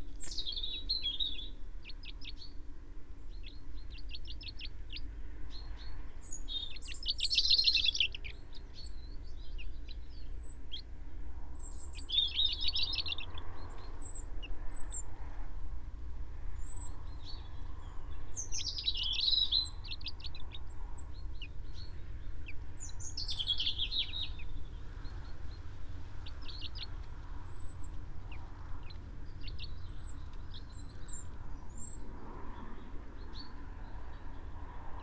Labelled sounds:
Common Chaffinch (Fringilla coelebs)